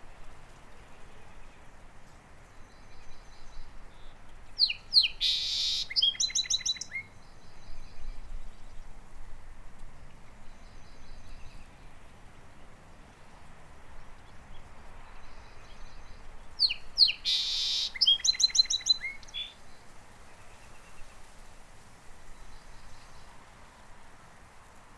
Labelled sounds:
Song Sparrow (Melospiza melodia)
- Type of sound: song